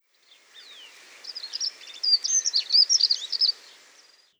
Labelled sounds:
Dunnock (Prunella modularis)
- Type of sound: song
- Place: Arrondissement de Rouen (near Yville-sur-Seine), Seine-Maritime, Normandie, France
- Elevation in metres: 0
- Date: 2022-05-19 16:49
- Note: Tascam DR05X and Dodotronic parabole. One song